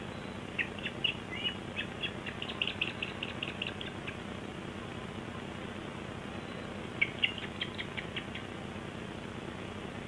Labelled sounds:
Crested Honey Buzzard (Pernis ptilorhynchus)
- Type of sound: call, hatchling or nestling, rattling call
- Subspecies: orientalis
- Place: Northern Taiwan, Taiwan
- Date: 2021-07-09 14:18